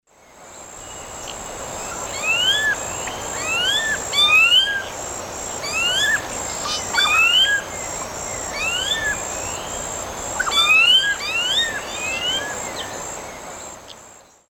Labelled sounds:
Ecuadorian Thrush (Turdus maculirostris)
- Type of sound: call
- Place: Guayas: Laguna El Canclón, Ecuador
- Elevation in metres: 10
- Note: Moore et al. 2013: Bird Sounds of Ecuador DVD Several birds at dusk